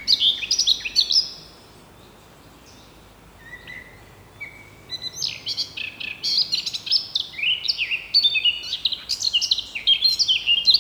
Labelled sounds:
Eurasian Blackcap (Sylvia atricapilla)
- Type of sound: song